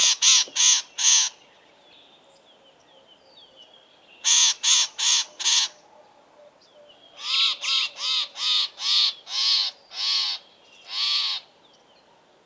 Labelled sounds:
Southern Tchagra (Tchagra tchagra)
- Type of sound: call
- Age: adult
- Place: Makana Local Municipality (near Glen Ambrose), Western District, Eastern Cape, South Africa
- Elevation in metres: 360
- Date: 2021-05-07 11:30
- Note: Two birds heard doing the warning call from bushes and low trees near a wooded valley on a warm calm morning in autumn